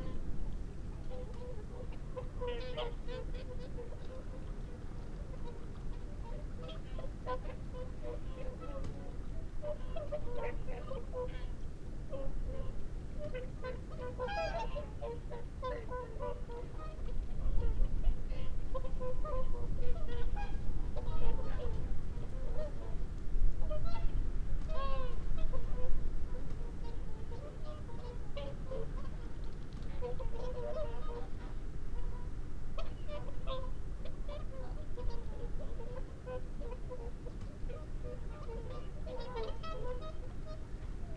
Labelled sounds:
Whooper Swan (Cygnus cygnus)